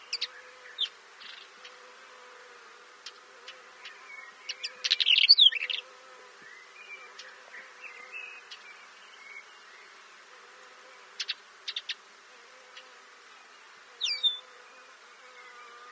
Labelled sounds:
Western Black-eared Wheatear (Oenanthe hispanica)
- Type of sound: song